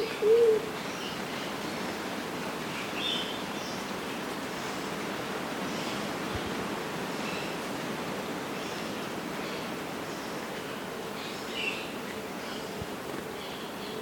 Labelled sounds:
Mariana Fruit Dove (Ptilinopus roseicapilla)
- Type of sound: song